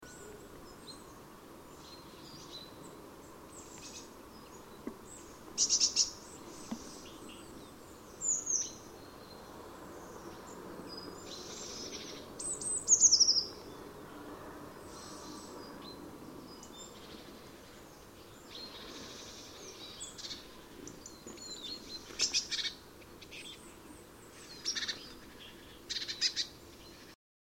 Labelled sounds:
Eurasian Blue Tit (Cyanistes caeruleus)
- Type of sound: call
- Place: Saint-Albin-de-Vaulserre, Isère, Auvergne-Rhône-Alpes, France
- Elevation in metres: 320
- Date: 2019-01-01 08:30